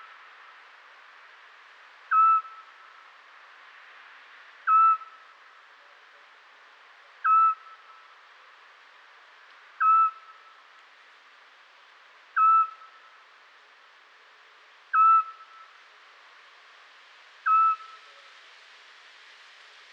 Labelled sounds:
Eurasian Scops Owl (Otus scops)
- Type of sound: song